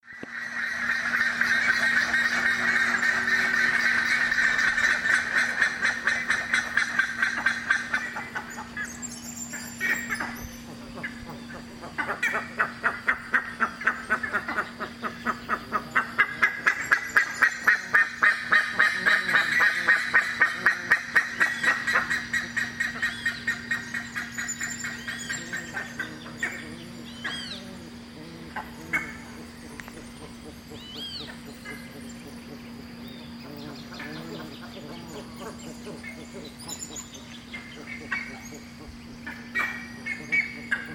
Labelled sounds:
Buff-necked Ibis (Theristicus caudatus)
- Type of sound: song
- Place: Modulos de Apure, Venezuela
- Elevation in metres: 90
- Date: 2010-04-20 00:00